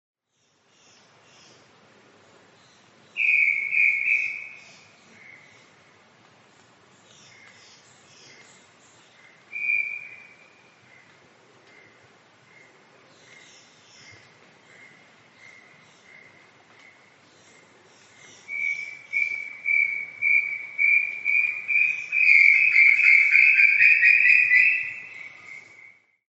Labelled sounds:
Brown Tinamou (Crypturellus obsoletus)
- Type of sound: song
- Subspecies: obsoletus
- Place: Reserva Guainumbi, São Luiz do Paraitinga, São Paulo, Brazil
- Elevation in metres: 1000
- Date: 2011-01-02 09:00